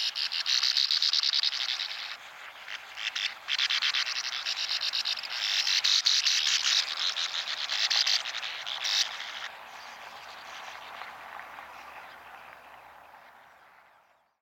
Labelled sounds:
Sand Martin (Riparia riparia)